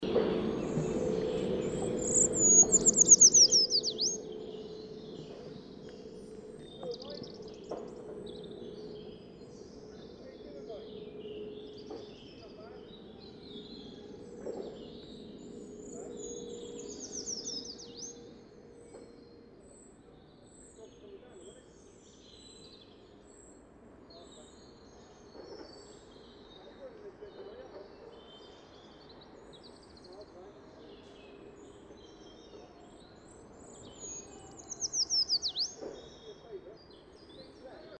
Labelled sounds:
Eurasian Treecreeper (Certhia familiaris)
- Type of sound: song
- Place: Queen's Wood, Greater London, England, United Kingdom
- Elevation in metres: 80
- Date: 2016-02-11 07:00